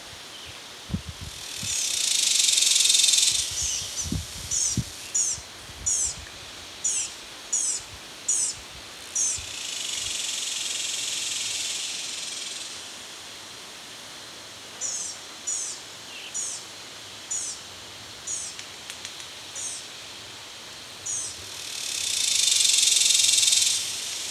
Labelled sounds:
Blue-grey Gnatcatcher (Polioptila caerulea)
- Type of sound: begging call
- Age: juvenile
- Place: Wichita Mountains NWR, Comanche County, Oklahoma, United States
- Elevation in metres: 480
- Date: 2018-07-27 14:40
- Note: Unmodified recording. Oak forest at Lost Lake picnic area